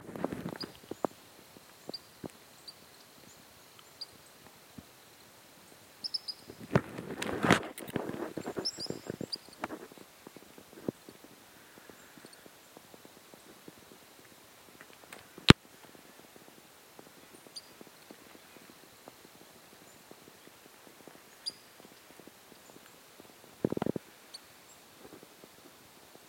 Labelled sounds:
Solitary Sandpiper (Tringa solitaria)
- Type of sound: call
- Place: Algonquin Highlands, Haliburton County, Ontario, Canada
- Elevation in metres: 380
- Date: 2015-08-29 06:30
- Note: Calling as it flew around a small pond used to dump septic. Sides too steep to land so it kept circling and eventually left